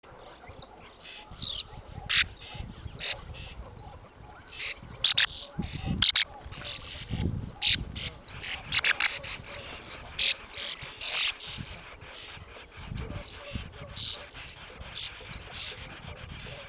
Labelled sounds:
Sand Martin (Riparia riparia)
- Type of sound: flight call
- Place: Kozlovskiy rayon, Chuvashia, Russian Federation
- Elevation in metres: 50
- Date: 2015-07-17 18:30